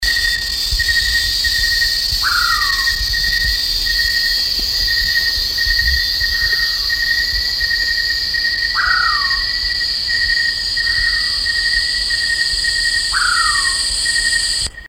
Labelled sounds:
Ocellated Poorwill (Nyctiphrynus ocellatus)
- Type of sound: song
- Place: Reserva Biológica A. Ruschi, ES, Brazil
- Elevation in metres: 850
- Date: 1997-11-08 18:55